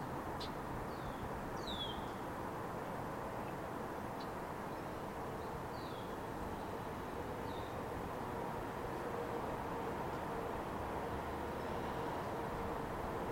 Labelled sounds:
Red-winged Blackbird (Agelaius phoeniceus)